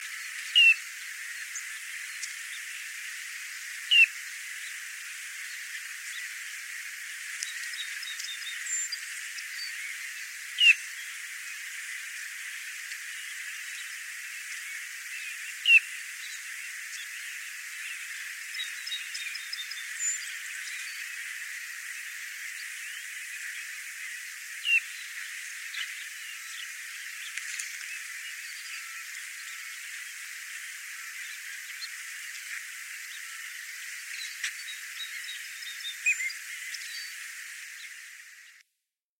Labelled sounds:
Piping Plover (Charadrius melodus)
- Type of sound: call
- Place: Bolivar Peninsula, Galveston County, Texas, United States
- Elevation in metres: 0
- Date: 2002-04-23